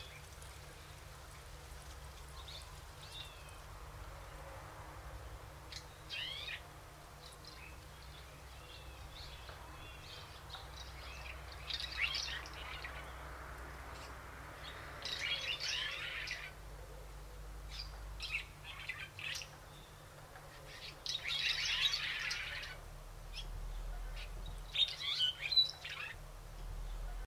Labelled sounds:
Red-rumped Swallow (Cecropis daurica)